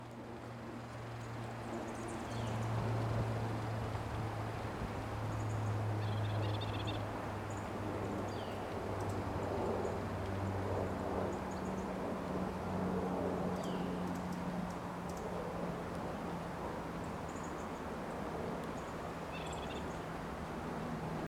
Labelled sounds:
White-breasted Nuthatch (Sitta carolinensis)
- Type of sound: call
- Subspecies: tenuissima
- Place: Portland, Multnomah County, Oregon, United States
- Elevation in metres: 180
- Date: 2017-09-19 10:00
- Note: Calling from big leaf maple, about 50' from me. This is not the expected subspecies at the location